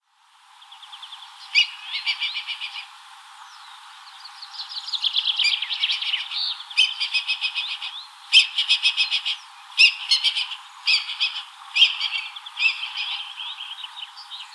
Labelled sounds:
Black Kite (Milvus migrans)
- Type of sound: alarm call
- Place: Elbwiesen bei Elbholz, Gartow, Lower Saxony, Germany
- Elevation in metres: 20
- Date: 2013-06-19 14:08
- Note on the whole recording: In some big trees surrounded by completely submerged pastures. One Black Kite flew around and "attacked" a bird which I could not see, but its sound can be heared at 0:19 and 1:10